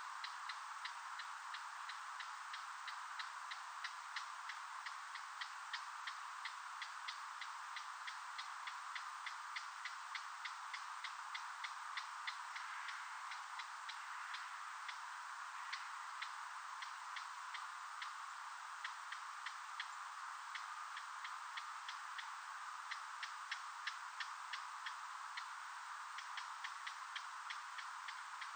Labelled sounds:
Eurasian Blackcap (Sylvia atricapilla)
- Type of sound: call